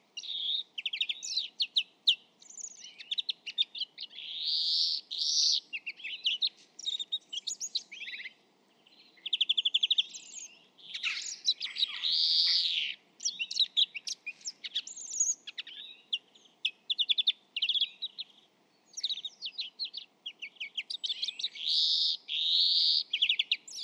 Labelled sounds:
European Greenfinch (Chloris chloris)
- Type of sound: song
- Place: Baggböle, Umeå, Västerbottens län, Sweden
- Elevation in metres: 10
- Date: 2022-01-31 09:00